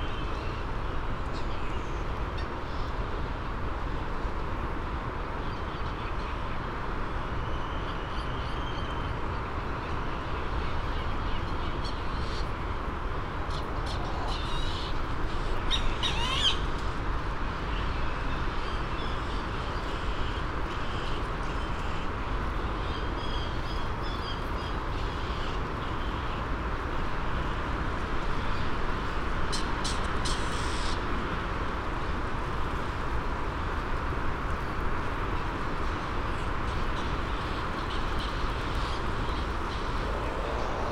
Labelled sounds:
Bonin Petrel (Pterodroma hypoleuca)